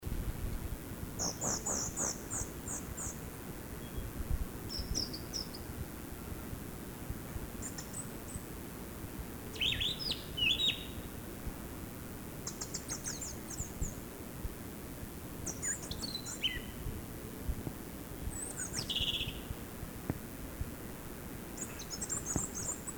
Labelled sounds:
Pale-eyed Thrush (Turdus leucops)
- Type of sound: song
- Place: Imbabura: near Barcelona, Cord. de Toisán, Ecuador
- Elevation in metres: 1850
- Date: 1990-08-25